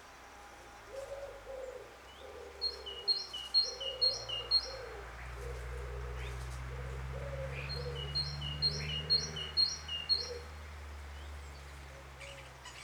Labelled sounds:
Great Tit (Parus major)
- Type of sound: song